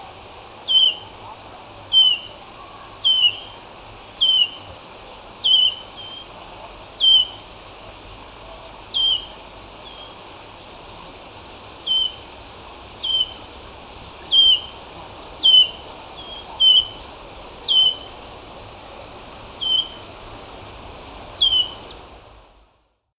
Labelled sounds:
Wood Warbler (Phylloscopus sibilatrix)
- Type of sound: call